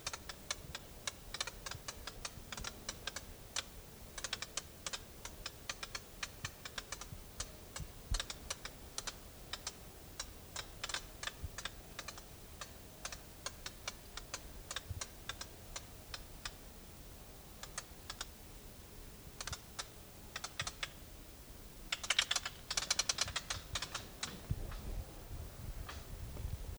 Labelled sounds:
Toucan Barbet (Semnornis ramphastinus)
- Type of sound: call